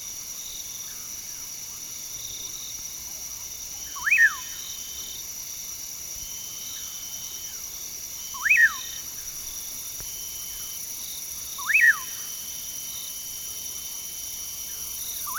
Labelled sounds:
Pauraque (Nyctidromus albicollis)
- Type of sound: song